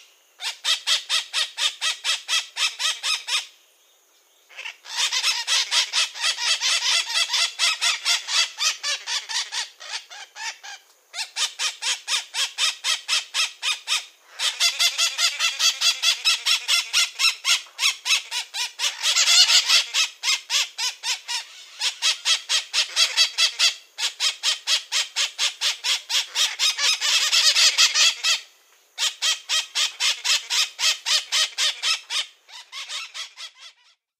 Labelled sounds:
White-eyed Parakeet (Psittacara leucophthalmus)
- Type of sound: call